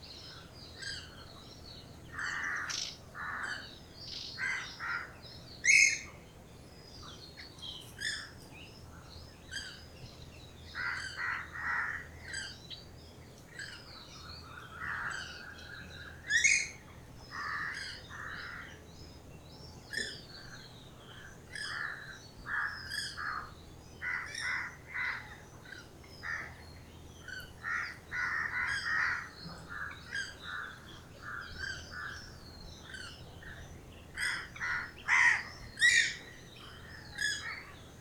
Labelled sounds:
Grey-headed Swamphen (Porphyrio poliocephalus)
- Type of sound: call
- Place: IIT Madras, Chennai, Tamil Nadu, India
- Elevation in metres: 10
- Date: 2019-01-25 08:24